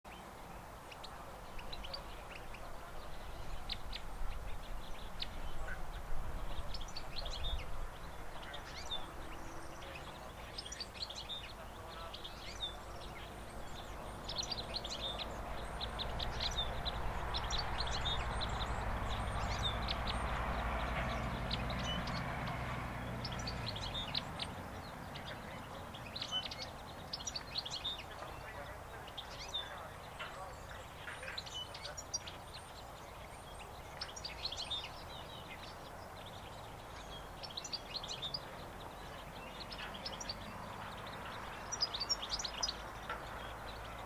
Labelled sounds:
European Goldfinch (Carduelis carduelis)
- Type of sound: call, flight call, song, aggresion calls
- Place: refugio de la serpiente, estepa, Sevilla, Andalucía, Spain
- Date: 2015-01-10